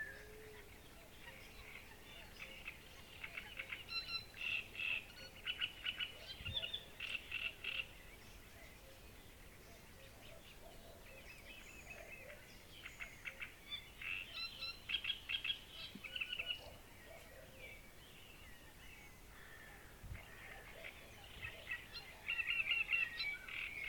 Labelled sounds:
Great Reed Warbler (Acrocephalus arundinaceus)
- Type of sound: song